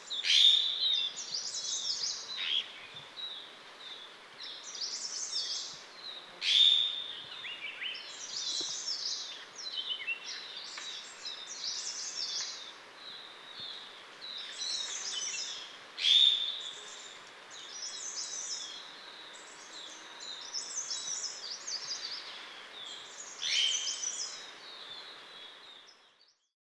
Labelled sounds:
Slaty-headed Parakeet (Psittacula himalayana)
- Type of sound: Call